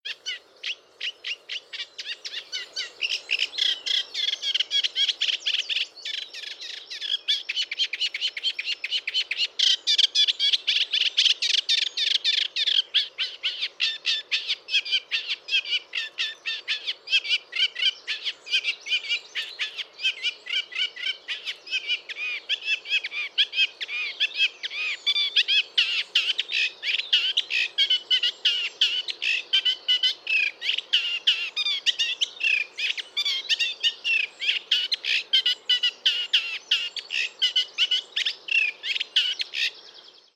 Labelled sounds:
Eurasian Reed Warbler (Acrocephalus scirpaceus)
- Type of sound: song
- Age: adult
- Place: Geel, Antwerp, Flanders, Belgium
- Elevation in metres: 10
- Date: 2020-05-07 06:55